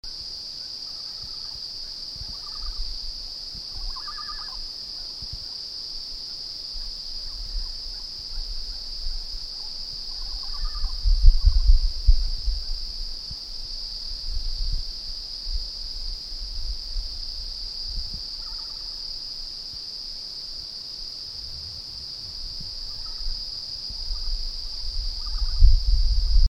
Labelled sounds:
Bearded Guan (Penelope barbata)
- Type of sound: song
- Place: Bosque de Cuyas, Ayabaca, Piura, Peru
- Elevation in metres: 2500